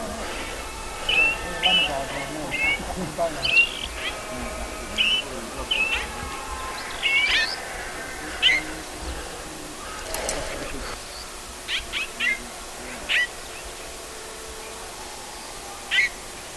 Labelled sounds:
White-winged Grosbeak (Mycerobas carnipes)
- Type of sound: call
- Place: Haixi, Qinghai, China
- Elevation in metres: 3300
- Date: 2014-07-04 10:00